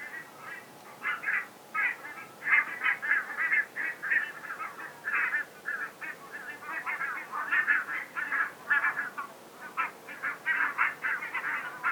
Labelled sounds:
Barnacle Goose (Branta leucopsis)
- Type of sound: flight call